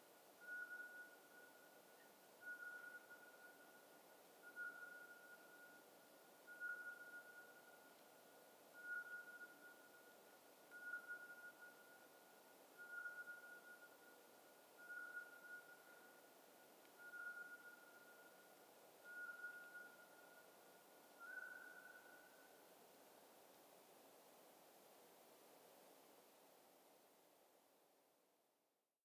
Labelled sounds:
Eurasian Pygmy Owl (Glaucidium passerinum)
- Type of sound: song